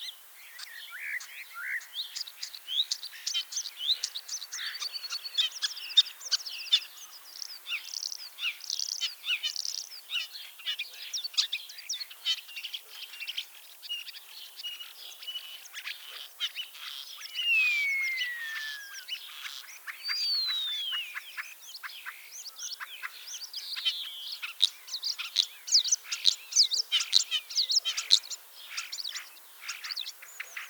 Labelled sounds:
Common Starling (Sturnus vulgaris)